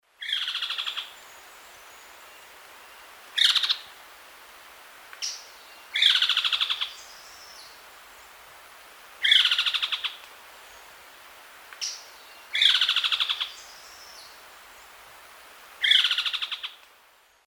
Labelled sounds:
Masked Trogon (Trogon personatus)
- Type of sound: alarm call
- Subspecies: personatus
- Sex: female
- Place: Napo: 'Cabañas San Isidro', 1-2 km SW Cosanga, Ecuador
- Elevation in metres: 2050